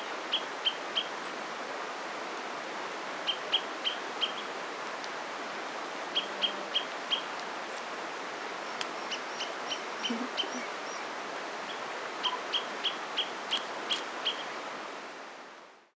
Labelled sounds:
Smoke-colored Pewee (Contopus fumigatus)
- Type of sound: call